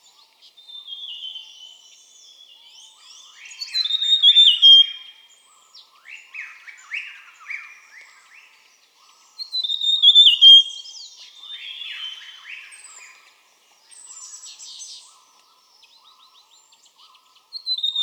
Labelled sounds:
Rufous Sibia (Heterophasia capistrata)